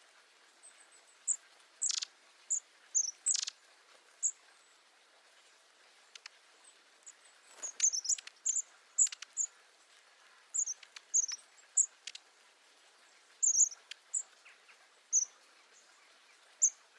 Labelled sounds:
Long-tailed Tit (Aegithalos caudatus)